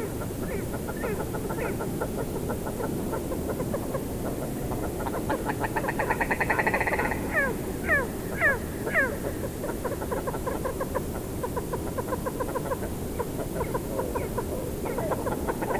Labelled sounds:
Willow Ptarmigan (Lagopus lagopus)